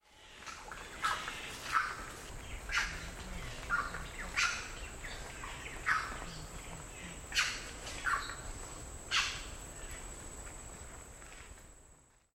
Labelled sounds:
Green Oropendola (Psarocolius viridis)
- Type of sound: call
- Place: Rio Grande forest reserve, Bolívar, Venezuela
- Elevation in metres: 160
- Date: 2012-12-12 00:00